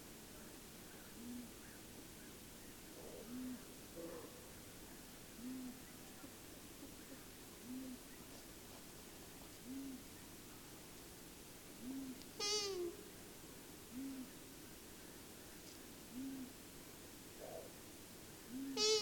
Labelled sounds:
Long-eared Owl (Asio otus)